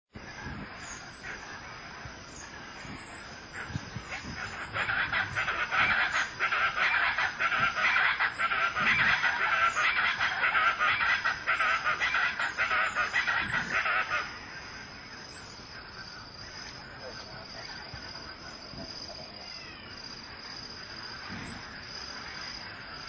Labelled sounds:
Chaco Chachalaca (Ortalis canicollis)
- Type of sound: call
- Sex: female, male
- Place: Reserva El Cachapé, Chaco -26.54, -59.00, Argentina
- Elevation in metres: 50
- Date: 2000-10-16 17:00
- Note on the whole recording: Territorial choruses of perched chachalaca groups after a rain ended